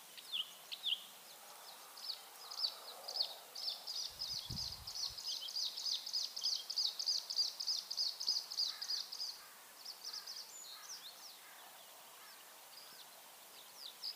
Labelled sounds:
Bluethroat (Luscinia svecica)
- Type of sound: song